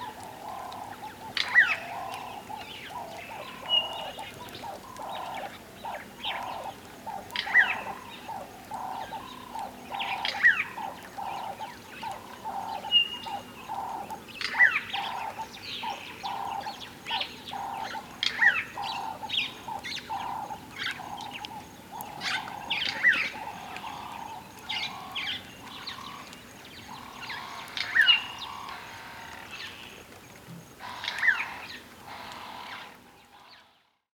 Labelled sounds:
Black-backed Puffback (Dryoscopus cubla)
- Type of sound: song